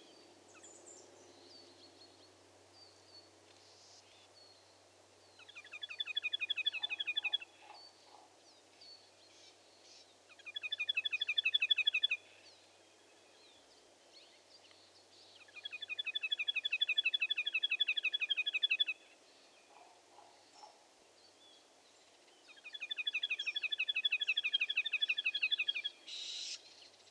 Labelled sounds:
Krüper's Nuthatch (Sitta krueperi)